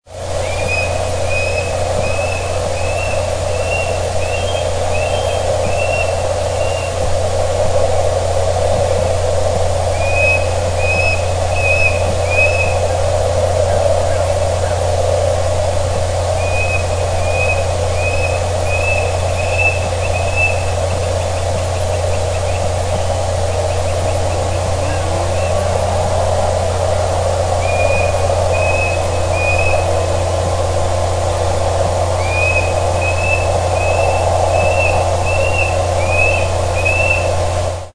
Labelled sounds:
Red-tailed Hawk (Buteo jamaicensis)
- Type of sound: call
- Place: The Shack, North of Port Hope, Ontario, Canada
- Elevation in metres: 210
- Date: 2011-07-05 6:20
- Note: Perched in tall white pine surrounded by cultivations